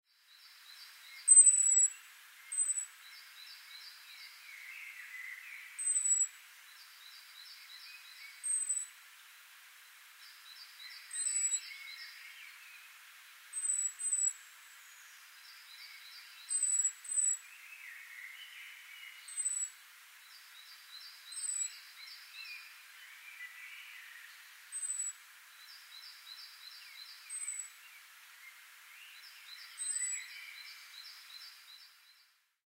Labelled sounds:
Great Tit (Parus major)
- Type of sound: alarm call
- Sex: male
- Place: Zuidoost Singelsgracht e.o., Den Haag, ZH, Netherlands
- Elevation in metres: 0
- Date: 2013-04-12 05:25
- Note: High and thin calls between singing of resident male. Sounds like raptor alarm. If it was it must be caused by a Peregrine Falcon flying in the dark. Recording distance c 1 meter. Slightly amplified. [52.077, 4.325]